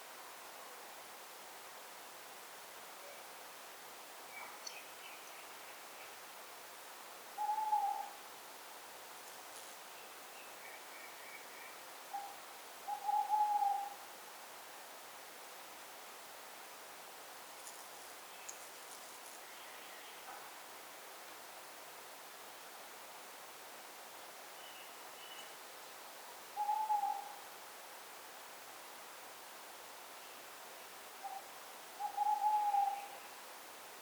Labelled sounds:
Tawny Owl (Strix aluco)